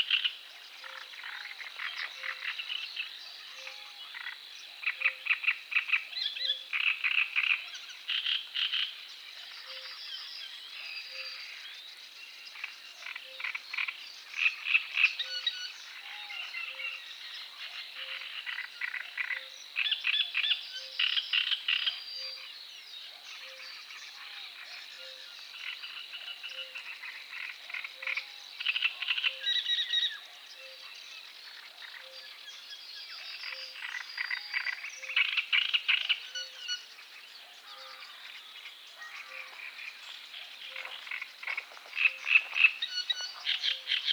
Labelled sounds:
Great Reed Warbler (Acrocephalus arundinaceus)